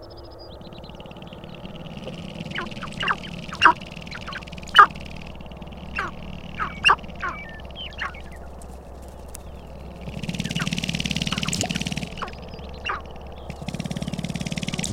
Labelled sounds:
Sharp-tailed Grouse (Tympanuchus phasianellus)